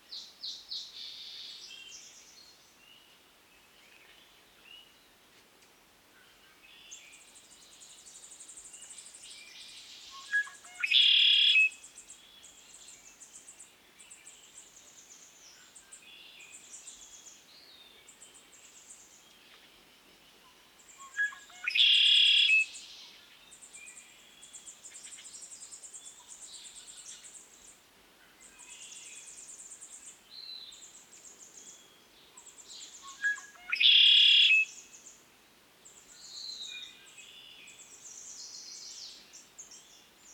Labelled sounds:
Red-winged Blackbird (Agelaius phoeniceus)
- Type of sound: song